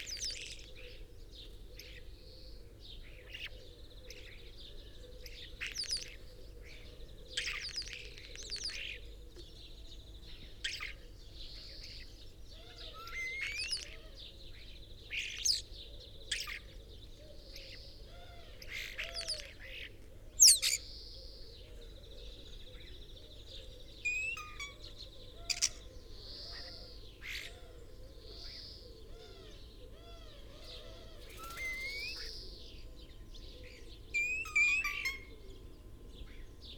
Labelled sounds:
Common Starling (Sturnus vulgaris)